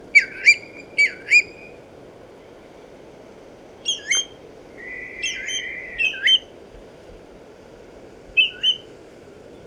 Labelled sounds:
Bristle-thighed Curlew (Numenius tahitiensis)
- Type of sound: call
- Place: Tuamotus Islands, The Tuamotu and Gambier Islands, France
- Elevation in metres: 0
- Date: 2021-01-23 11:00